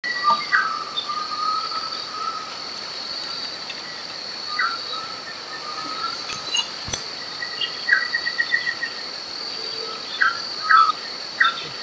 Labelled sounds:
Band-tailed Nighthawk (Nyctiprogne leucopyga)
- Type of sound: song
- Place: Aruanã - GO (near Aruanã), Aruanã, Goiás, Brazil
- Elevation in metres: 260
- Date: 2018-08-26 6:19